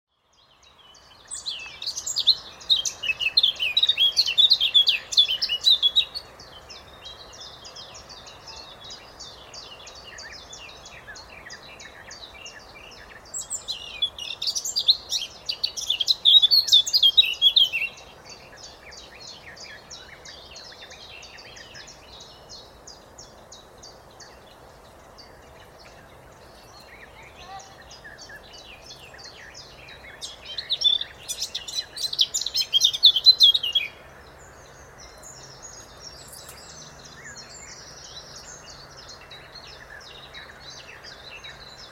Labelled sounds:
Eurasian Blackcap (Sylvia atricapilla)
- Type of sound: song
- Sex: male
- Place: Genneper Parken, Eindhoven, Noord-Brabant, Netherlands
- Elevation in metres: 20
- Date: 2020-06-26 12:39